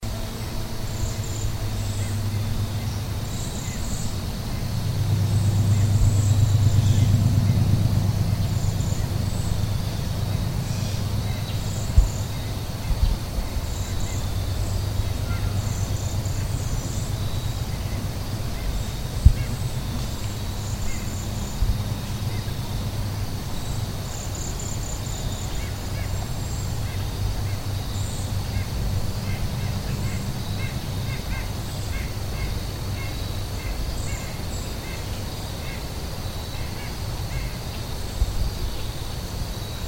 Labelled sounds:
Cedar Waxwing (Bombycilla cedrorum)
- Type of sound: call
- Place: Croton Point Park, Croton-on-Hudson, Westchester County, New York, United States
- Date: 2014-09-25 17:14